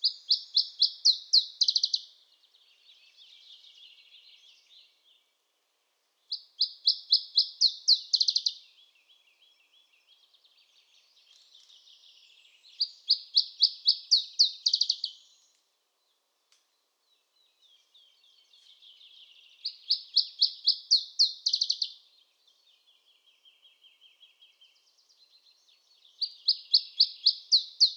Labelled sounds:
Iberian Chiffchaff (Phylloscopus ibericus)
- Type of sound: song